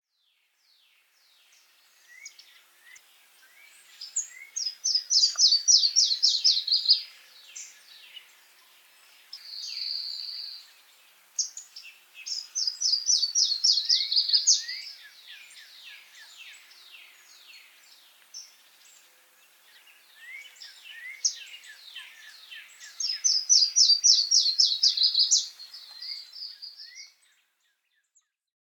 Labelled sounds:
Yellow-throated Warbler (Setophaga dominica)
- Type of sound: song
- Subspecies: dominica
- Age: adult
- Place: Skidaway Island, Chatham County, GA USA, United States
- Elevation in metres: 0
- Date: 2021-02-26 07:30
- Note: This song is truncated, missing two emphatic notes at the end. It is heard often in early spring in this location. I might speculate that these are last year's hatch learning the full song, but it is not plastic, nor a subsong. It is consistent. As w get further into the breeding cycle the full song dominates